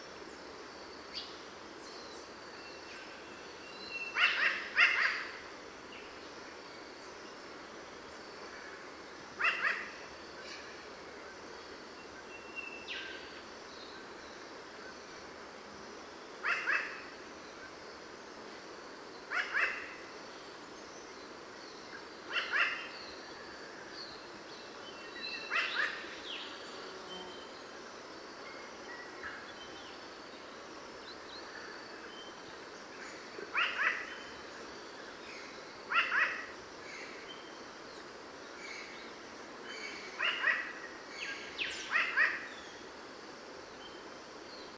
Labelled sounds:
New Caledonian Crow (Corvus moneduloides)
- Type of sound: call